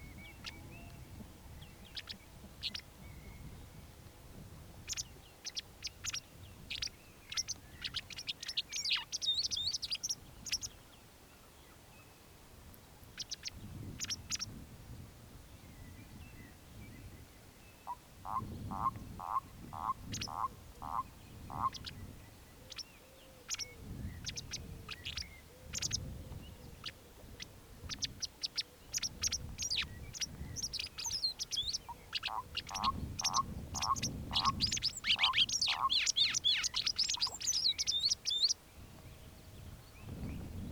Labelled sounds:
White Wagtail (Motacilla alba)